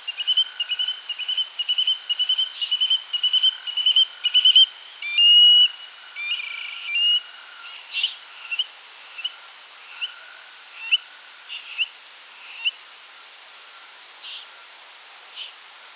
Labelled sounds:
Eurasian Stone-curlew (Burhinus oedicnemus)